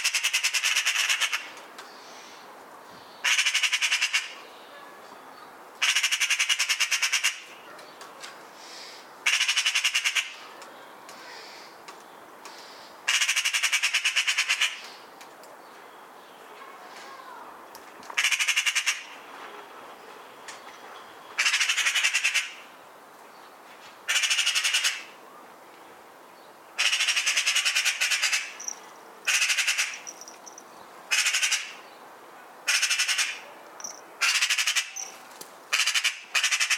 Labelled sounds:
Eurasian Magpie (Pica pica)
- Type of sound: alarm call